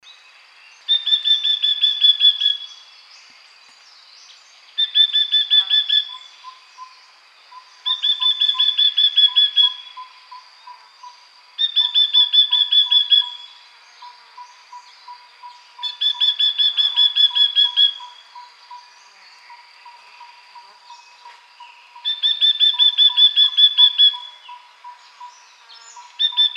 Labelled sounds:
Black-collared Apalis (Oreolais pulcher)
- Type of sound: song
- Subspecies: pulcher
- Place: Rondo Retreat garden and nearby trail system, Kakamega Forest, Kakamega County, Kenya
- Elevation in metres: 1600
- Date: 2018-11-22 15:37